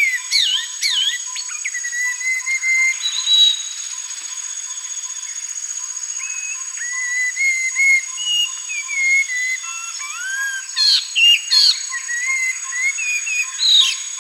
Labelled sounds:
Grey-winged Robin-Chat (Cossypha polioptera)